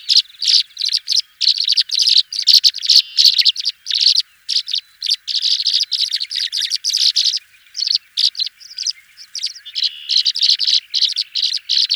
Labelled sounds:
Tree Swallow (Tachycineta bicolor)
- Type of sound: song